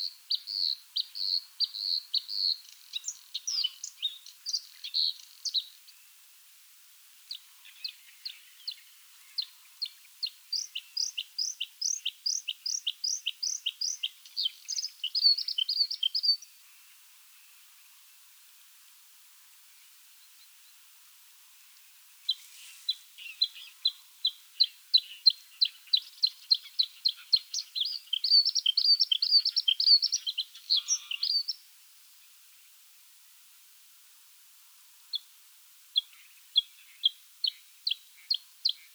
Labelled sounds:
Bluethroat (Luscinia svecica)
- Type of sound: song